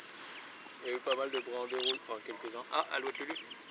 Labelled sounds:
Woodlark (Lullula arborea)
- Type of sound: flight call
- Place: Lège-Cap-Ferret, Gironde, Nouvelle-Aquitaine, France
- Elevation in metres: 10
- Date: 2018-10-17 08:30